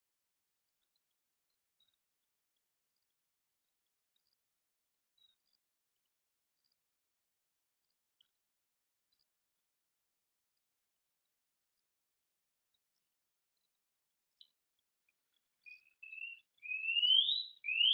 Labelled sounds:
Cinereous Antshrike (Thamnomanes caesius)
- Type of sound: song